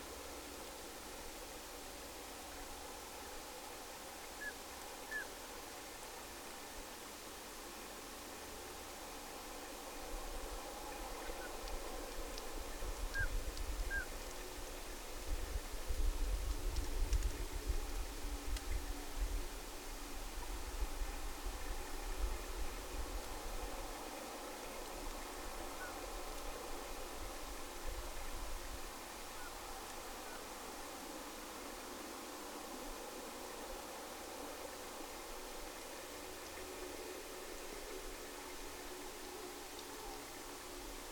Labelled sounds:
Common Scoter (Melanitta nigra)
- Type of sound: nocturnal flight call
- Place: Hov, Uppsala, Uppsala län, Sweden
- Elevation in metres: 30
- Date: 2022-05-02 01:52